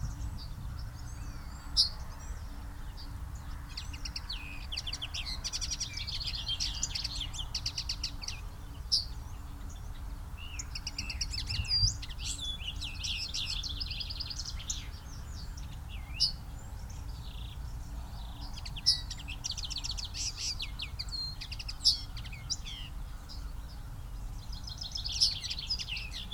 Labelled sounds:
Yellowhammer (Emberiza citrinella)
- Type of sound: call